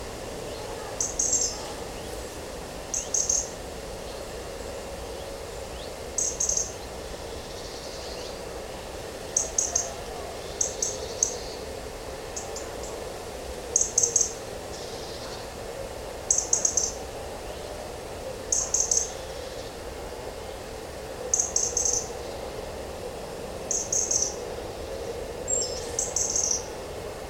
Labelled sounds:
European Robin (Erithacus rubecula)
- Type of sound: alarm call, call
- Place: la Ville Allio Plourhan, Côtes-d'Armor, Bretagne, France
- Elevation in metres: 80
- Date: 2022-09-13 17:00